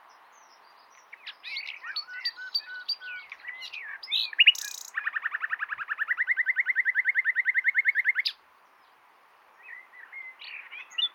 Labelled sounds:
Common Nightingale (Luscinia megarhynchos)
- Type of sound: song